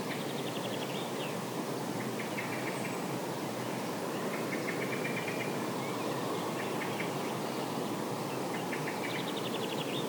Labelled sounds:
Common Blackbird (Turdus merula)
- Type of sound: alarm call